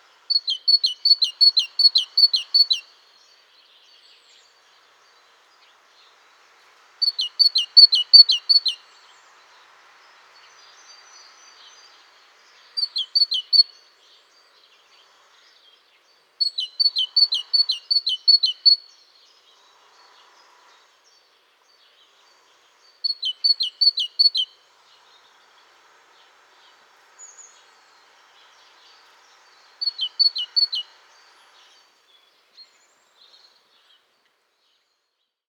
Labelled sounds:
Great Tit (Parus major)
- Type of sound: song